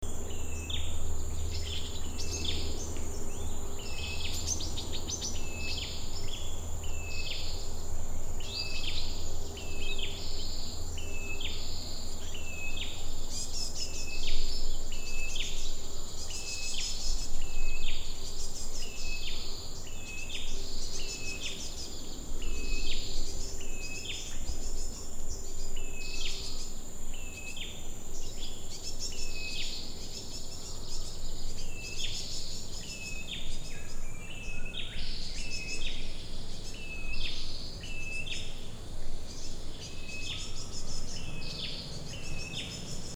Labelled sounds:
Cinereous Tit (Parus cinereus)
- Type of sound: call
- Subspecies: ambiguus
- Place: Lukut Mangroves, Negri Sembilan, Malaysia
- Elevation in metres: 2
- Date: 2011-05-05 08:50
- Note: more often called (Southern) Great Tit Parus cinereus ambiguus